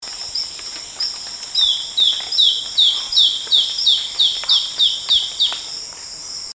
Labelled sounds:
Bare-crowned Antbird (Gymnocichla nudiceps)
- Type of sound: song
- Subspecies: sanctamartae
- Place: El Paujil ProAves reserve, Colombia
- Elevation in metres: 250